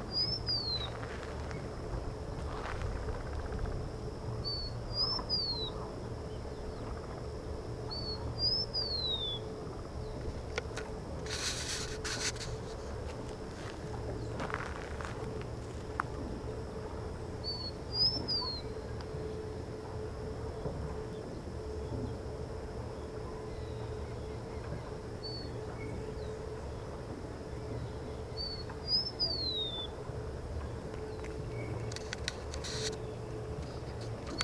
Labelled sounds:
Rufous-collared Sparrow (Zonotrichia capensis)
- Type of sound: song